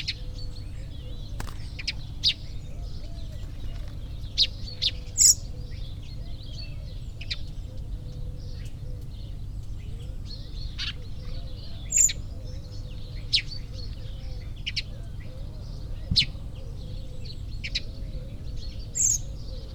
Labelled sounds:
Eurasian Tree Sparrow (Passer montanus)
- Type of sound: call